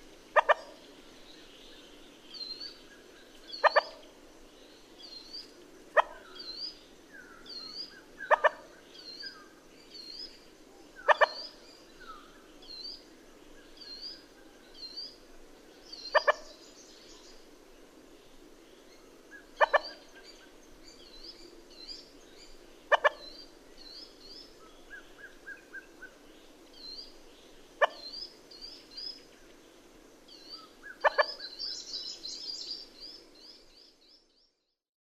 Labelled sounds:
Crested Coua (Coua cristata)
- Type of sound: call